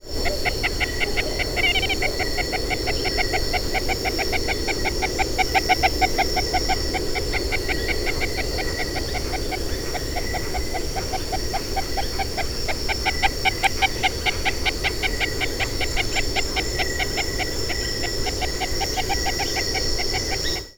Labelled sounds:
Lesser Nighthawk (Chordeiles acutipennis)
- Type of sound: flight call, song
- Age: adult
- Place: Maraú, Bahia, Brazil
- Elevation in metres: 20
- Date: 2022-10-14 18:26